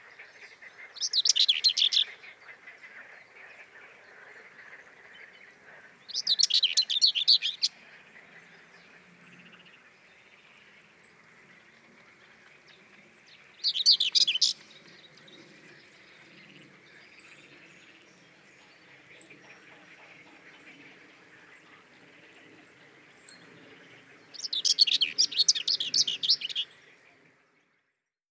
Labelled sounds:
Common Whitethroat (Curruca communis)
- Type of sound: song